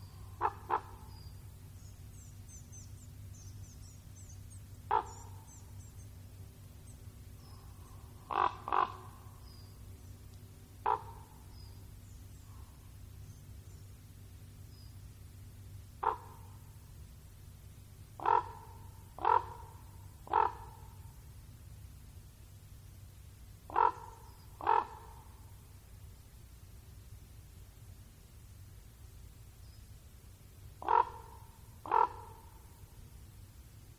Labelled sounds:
Northern Raven (Corvus corax)
- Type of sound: call